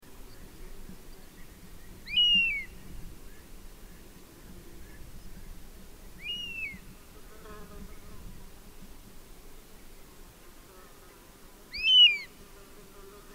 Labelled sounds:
European Honey Buzzard (Pernis apivorus)
- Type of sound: flight call
- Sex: male
- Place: Bocchigliero, Cosenza, Calabria, Italy
- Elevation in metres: 1000
- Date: 2013-08-22 10:00
- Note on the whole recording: Annoyed by a Sparrowhawk